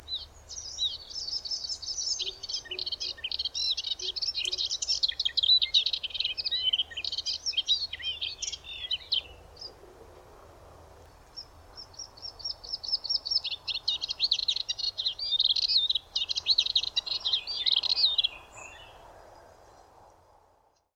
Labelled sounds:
Melodious Warbler (Hippolais polyglotta)
- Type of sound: song
- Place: Sete Fontes, São Victor (near Braga) Braga, Portugal
- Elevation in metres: 220
- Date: 2024-04-23 11:02